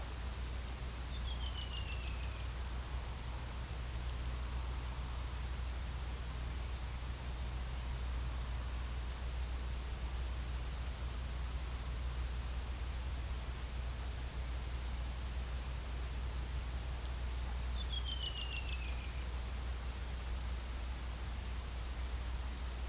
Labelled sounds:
Redwing (Turdus iliacus)
- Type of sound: call, flight call, nocturnal flight call, song
- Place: Filey, North Yorkshire, England, United Kingdom
- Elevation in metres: 50
- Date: 2023-05-27 22:17
- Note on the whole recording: Initially confusing song which began by the recorder (on the clifftop here at Filey) after dusk.... continuing for the just over fifteen minutes, finally the tsssips at the end gave the game away! Presumably left after giing a series of contact calls at 2233hrs